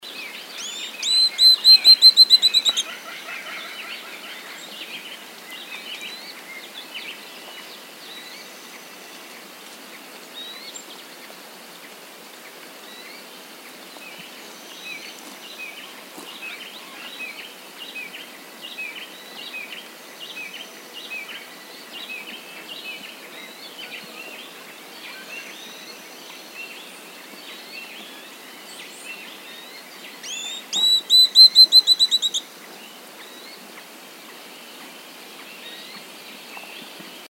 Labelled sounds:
Barred Becard (Pachyramphus versicolor)
- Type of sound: song
- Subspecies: meridionalis
- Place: ACP Abra Patricia-Alto Nieva, San Martín, Peru
- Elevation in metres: 2280
- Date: 2008-05-20 07:14